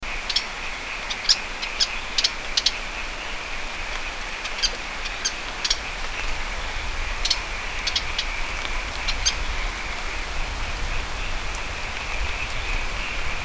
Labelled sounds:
Malagasy Brush Warbler (Nesillas typica)
- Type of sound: call, song
- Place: Amber Mountain National Park, Madagascar
- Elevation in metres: 1100
- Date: 2020-10-22 06:56